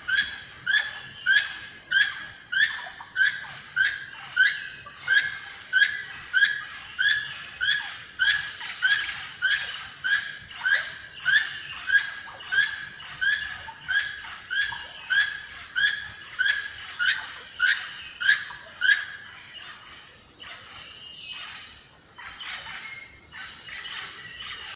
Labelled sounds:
Keel-billed Toucan (Ramphastos sulfuratus)
- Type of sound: song